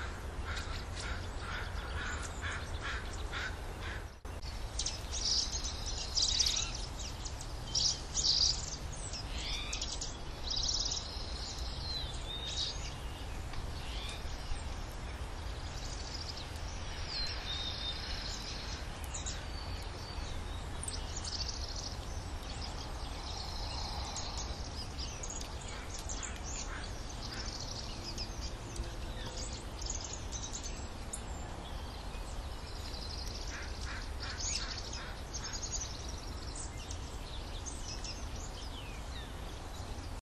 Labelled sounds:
Dark-eyed Junco (Junco hyemalis)